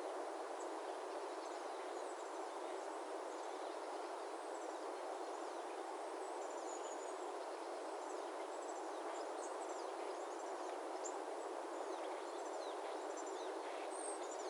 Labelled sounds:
Long-tailed Tit (Aegithalos caudatus)